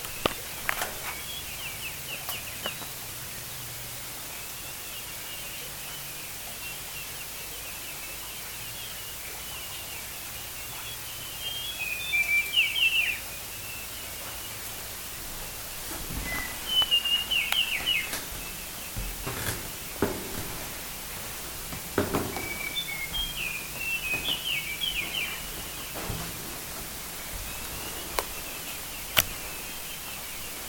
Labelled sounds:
Mountain Blackeye (Zosterops emiliae)
- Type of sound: song
- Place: Laban Rata Mt Kinabalu, Malaysia
- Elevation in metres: 3272
- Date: 2019-05-07 06:00